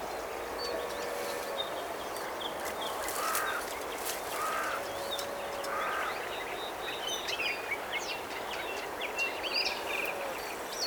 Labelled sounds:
Common Grasshopper Warbler (Locustella naevia)
- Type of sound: song